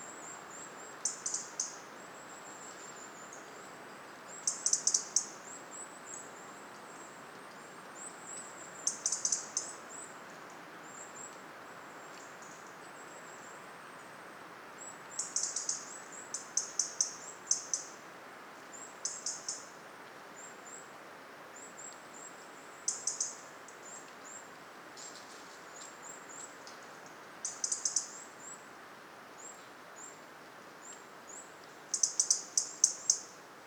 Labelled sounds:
European Robin (Erithacus rubecula)
- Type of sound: call